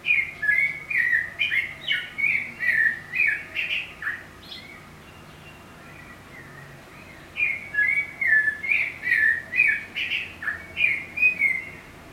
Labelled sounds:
Clay-colored Thrush (Turdus grayi)
- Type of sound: song